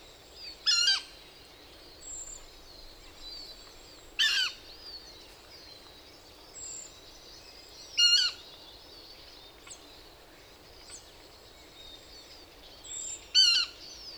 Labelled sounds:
Water Rail (Rallus aquaticus)
- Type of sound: call